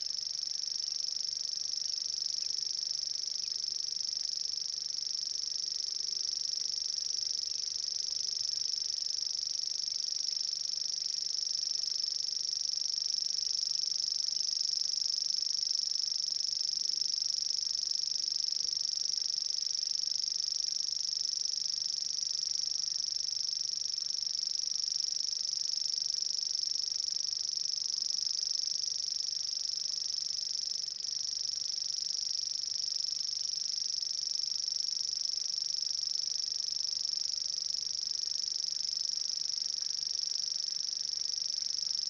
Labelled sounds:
Common Grasshopper Warbler (Locustella naevia)
- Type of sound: song